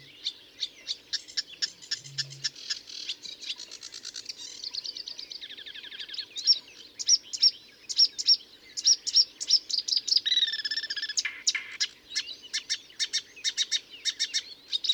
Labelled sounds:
Marsh Warbler (Acrocephalus palustris)
- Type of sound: song